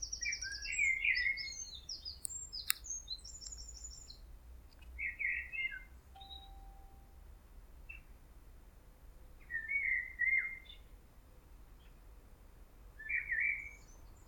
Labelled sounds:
Common Blackbird (Turdus merula)
- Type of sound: song
- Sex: male
- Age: adult
- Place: COMINES-WARNETON, Comines, HAINAUT, WALLONIE., Belgium
- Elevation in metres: 20
- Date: 2020-04-23 10:17
- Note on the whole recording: Long time since I had heard a blackbird singing in the garden. I hear him at the listening points, but his is always posted far from my position. I used AUDACITY to remove the background noise